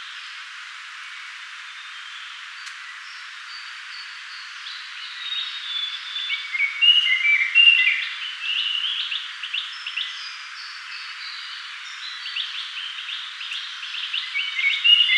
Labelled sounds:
Dapple-throat (Arcanator orostruthus)
- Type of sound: song